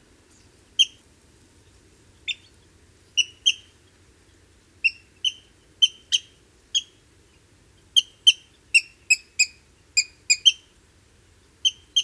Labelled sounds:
Water Rail (Rallus aquaticus)